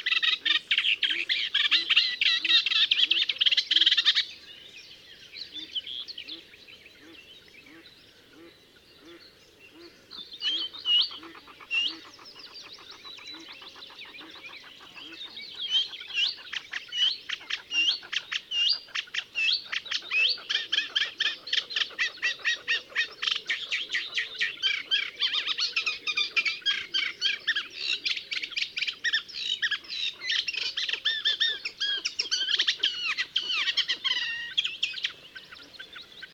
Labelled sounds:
Eurasian Reed Warbler (Acrocephalus scirpaceus)
- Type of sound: Song